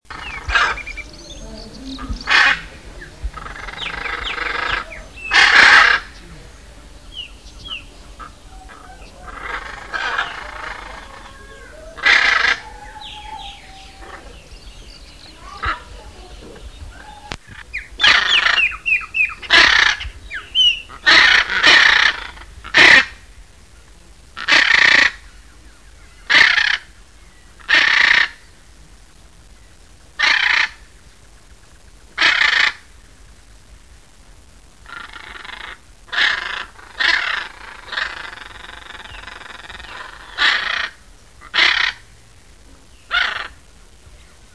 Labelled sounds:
Hyacinth Macaw (Anodorhynchus hyacinthinus)
- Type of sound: call, song
- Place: Pousada Araras, Pantanal, MT, Brazil
- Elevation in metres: 120
- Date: 1996-11-05 08:30